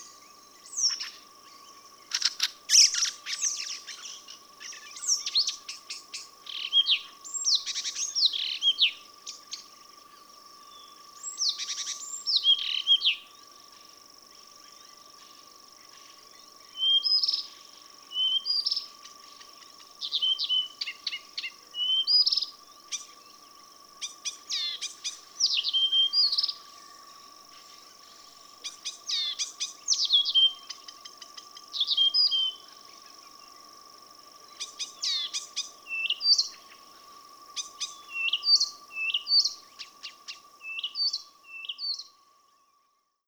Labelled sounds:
Blyth's Reed Warbler (Acrocephalus dumetorum)